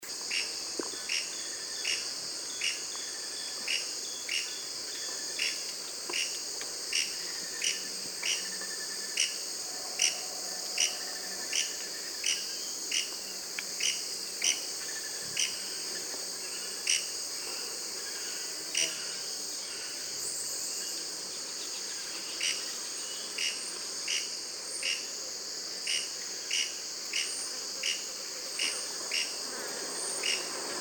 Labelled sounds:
Snethlage's Tody-Tyrant (Hemitriccus minor)
- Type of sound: call
- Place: 10km southeast of Borba, AM, Brazil
- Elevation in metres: 40
- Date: 2004-08-14 09:32
- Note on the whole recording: terra firme forest - 3 cuts of same bird